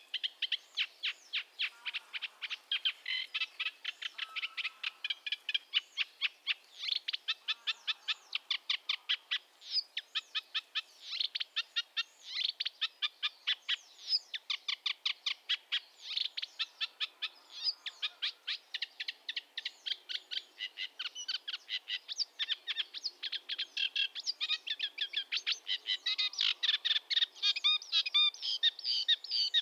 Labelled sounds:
Eurasian Reed Warbler (Acrocephalus scirpaceus)
- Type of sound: song